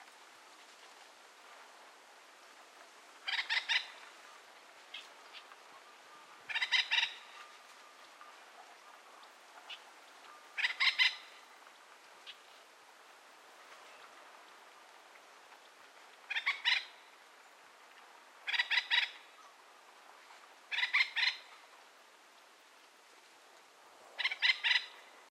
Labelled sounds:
Acorn Woodpecker (Melanerpes formicivorus)
- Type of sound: call